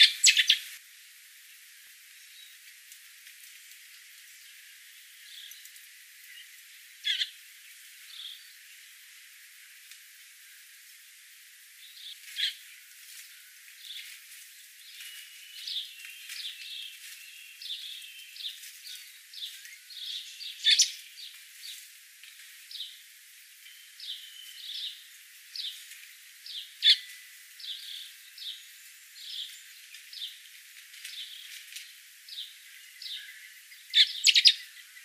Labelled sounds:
Common Blackbird (Turdus merula)